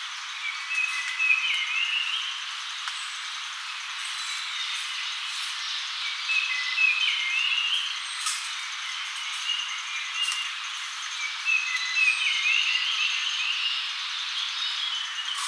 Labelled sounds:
Dapple-throat (Arcanator orostruthus)
- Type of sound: song